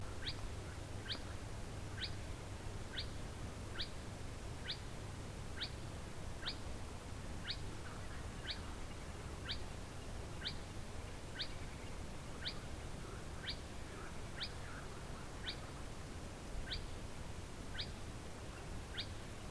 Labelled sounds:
Spotted Crake (Porzana porzana)
- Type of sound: song
- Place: Schokland, natuurontwikkelingsgebied., Netherlands
- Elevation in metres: -2
- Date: 2011-06-12 23:30
- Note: Different individual than XC81955. Two were present that night